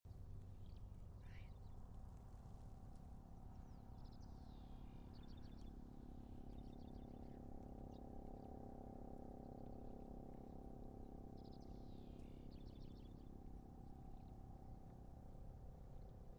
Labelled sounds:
Puna Pipit (Anthus brevirostris)
- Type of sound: song
- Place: La Paz Department, Bolivia
- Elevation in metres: 4000
- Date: 2016-09-18 07:30
- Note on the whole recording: Multiple individuals (not all seen), recorded at same time as XC335767